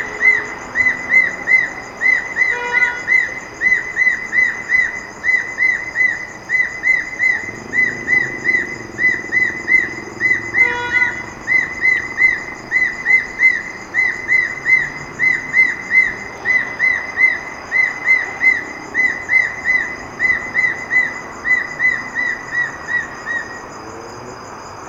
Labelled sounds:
Spotted Thick-knee (Burhinus capensis)
- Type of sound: call